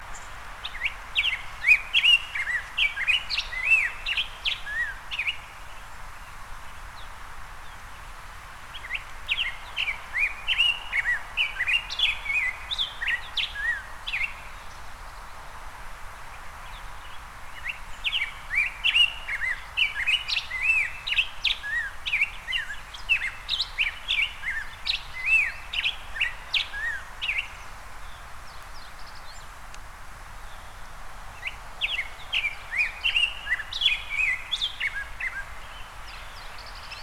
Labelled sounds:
Black-headed Grosbeak (Pheucticus melanocephalus)